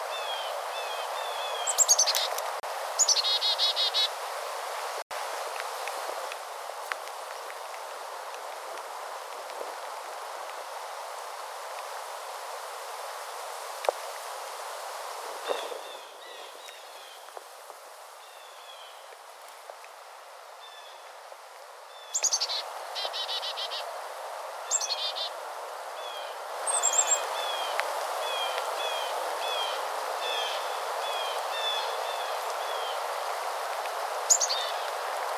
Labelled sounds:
Black-capped Chickadee (Poecile atricapillus)
- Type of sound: call
- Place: Matawan, Middlesex County, New Jersey, United States
- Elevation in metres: 0
- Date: 2020-10-16 07:30
- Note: Pine Barren